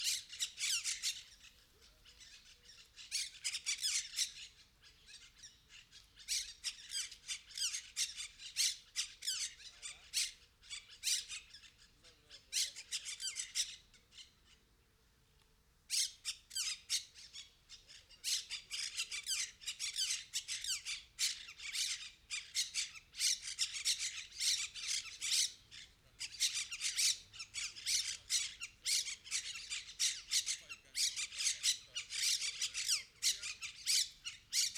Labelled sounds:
Monk Parakeet (Myiopsitta monachus)
- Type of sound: call
- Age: adult
- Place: Athens National Garden (near Athina), Attica, Decentralized Administration of Attica, Greece
- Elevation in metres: 90
- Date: 2024-01-26 14:47
- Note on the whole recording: 巢边